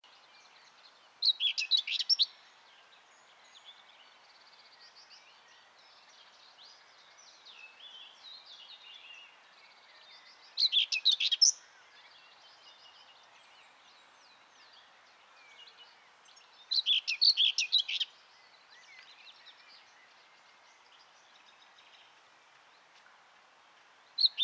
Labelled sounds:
Common Whitethroat (Curruca communis)
- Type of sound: song
- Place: Fallow land along "Niederneuendorfer Kanal", Germany
- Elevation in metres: 30
- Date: 2019-04-29 16:23